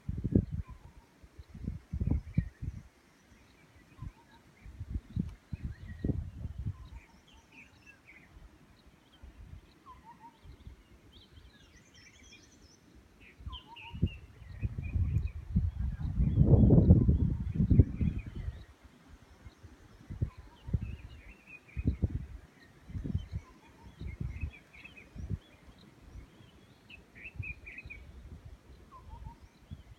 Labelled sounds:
White-browed Scimitar Babbler (Pomatorhinus schisticeps)
- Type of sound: call
- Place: Chong Yen camp Site, Mae Wong NP, Thailand
- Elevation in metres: 1300
- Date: 2016-09-08 09:00